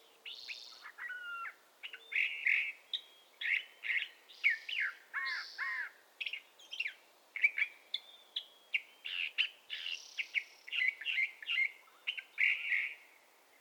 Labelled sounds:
California Thrasher (Toxostoma redivivum)
- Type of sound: song